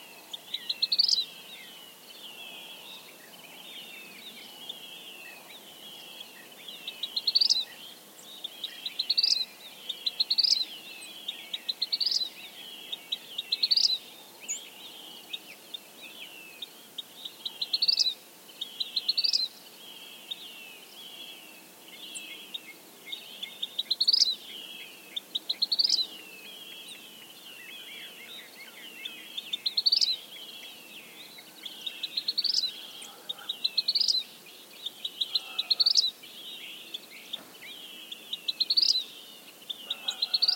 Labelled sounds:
Vermilion Flycatcher (Pyrocephalus obscurus)
- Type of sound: song